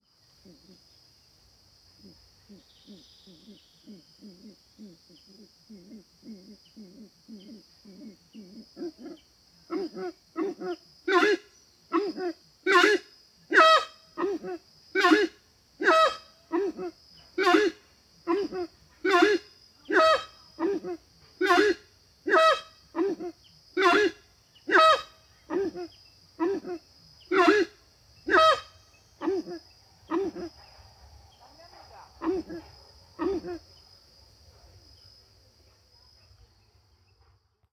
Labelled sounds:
Horned Screamer (Anhima cornuta)
- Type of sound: song
- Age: adult
- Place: Lagoa de Juturnaíba, Silva Jardim, Rio de Janeiro, Brazil
- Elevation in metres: 20
- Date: 2022-06-15 15:45